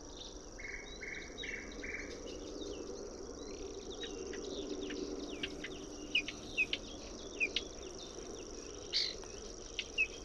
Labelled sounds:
Marsh Warbler (Acrocephalus palustris)